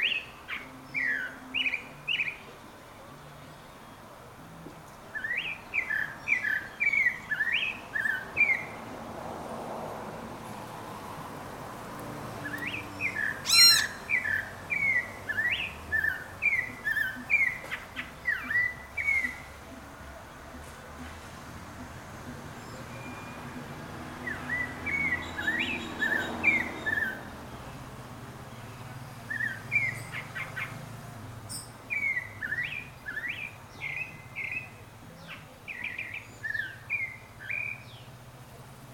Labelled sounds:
Clay-colored Thrush (Turdus grayi)
- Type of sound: song